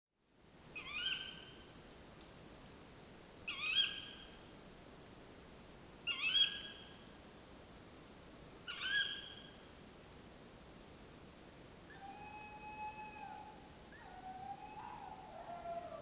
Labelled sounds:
Tawny Owl (Strix aluco)
- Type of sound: call, song
- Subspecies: willkonskii
- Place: Darkesh, Maneh Va Samalqan, North Khorasan Province, Iran
- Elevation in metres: 1600
- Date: 2022-04-30 04:30